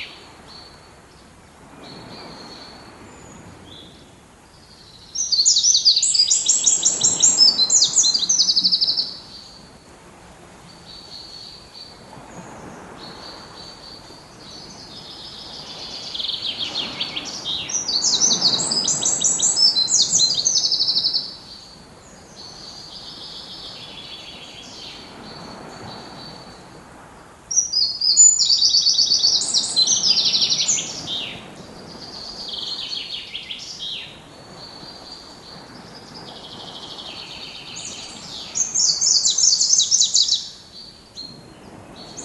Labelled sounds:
Greenish Warbler (Phylloscopus trochiloides)
- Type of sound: call